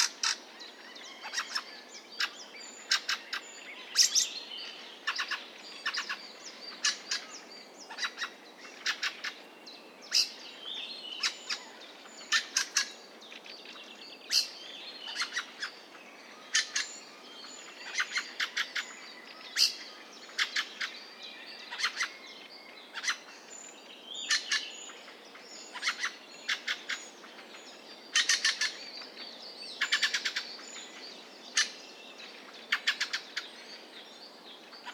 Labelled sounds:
Fieldfare (Turdus pilaris)